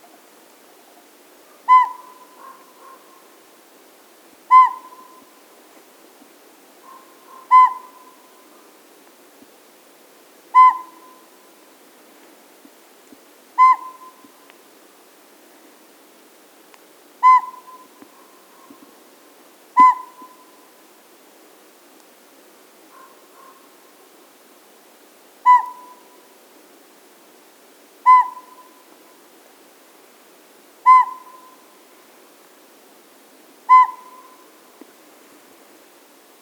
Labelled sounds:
Northern Pygmy Owl (Glaucidium californicum)
- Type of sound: call
- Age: adult
- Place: Road 9705, Liberty, Washington, United States
- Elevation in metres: 1200
- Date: 2019-09-16 19:00
- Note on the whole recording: Bird perched 10m up at the top of an evergreen tree. It's most likely a resident bird since I heard it on numerous occasions at this location